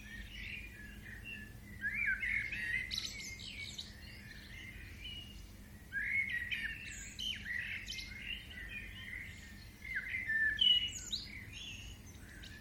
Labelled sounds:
Common Blackbird (Turdus merula)
- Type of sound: song